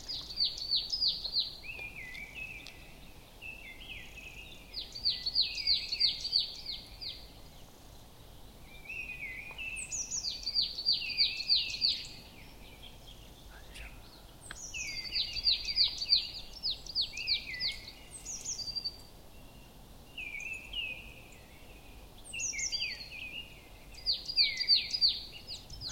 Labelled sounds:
Marsh Tit (Poecile palustris)
- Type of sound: song